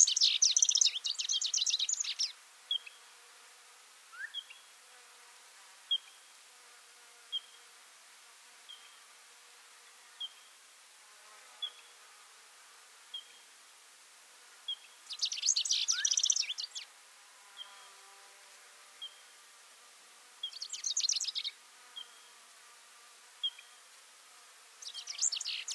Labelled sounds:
Rufous-crowned Sparrow (Aimophila ruficeps)
- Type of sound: song